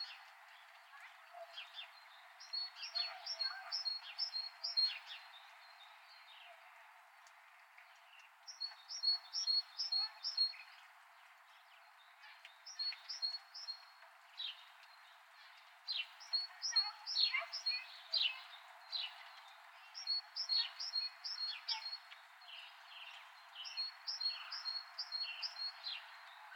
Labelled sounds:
Great Tit (Parus major)
- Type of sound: song